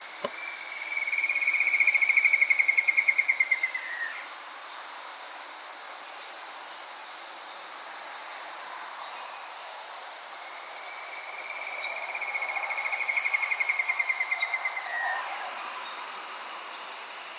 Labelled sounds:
Cinnamon-throated Woodcreeper (Dendrexetastes rufigula)
- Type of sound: song
- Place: Montsinéry-Tonnegrande, Rivière des Cascades, French Guiana
- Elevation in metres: 10
- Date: 2018-06-11 18:30